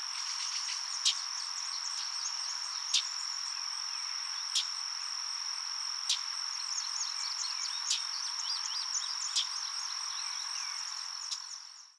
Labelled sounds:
Common Yellowthroat (Geothlypis trichas)
- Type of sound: call